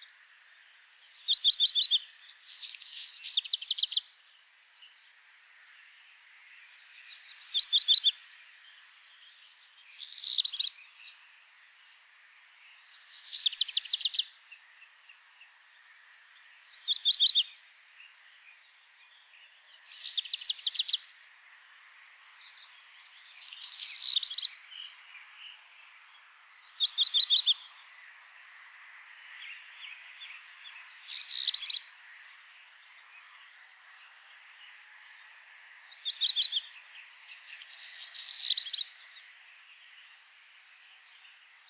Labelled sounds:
Black Redstart (Phoenicurus ochruros)
- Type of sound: song